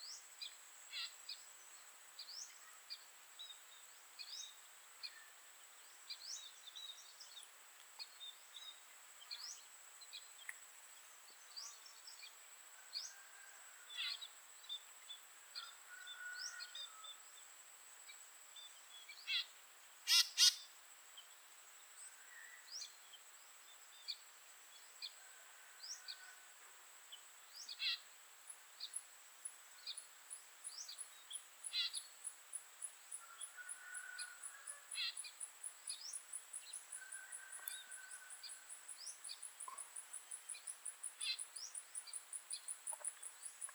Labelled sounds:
Ashy Woodswallow (Artamus fuscus)
- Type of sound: call